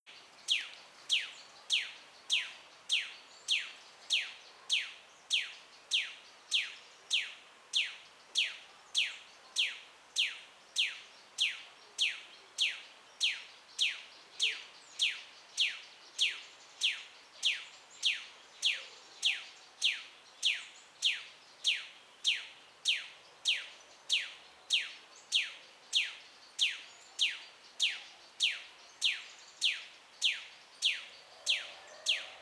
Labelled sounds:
Black-backed Puffback (Dryoscopus cubla)
- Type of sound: call
- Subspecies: nairobiensis
- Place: Near Kabete Springs, Lower Kabete, Nairobi County, Kenya
- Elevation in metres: 1800
- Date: 2022-02-01 12:35
- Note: Calling in wooded garden near remnant forest. High pass filter applied to reduce traffic noise using Audacity